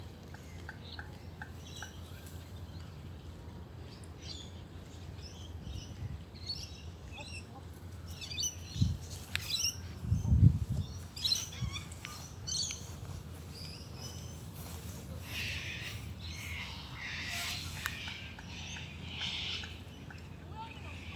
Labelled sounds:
Little Black Cormorant (Phalacrocorax sulcirostris)
- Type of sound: call
- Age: adult
- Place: Royal Botanic Garden Sydney (near Sydney), Council of the City of Sydney, New South Wales, Australia
- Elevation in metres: 10
- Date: 2023-03-15 18:23
- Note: clicking noise made near nest; also a soft bark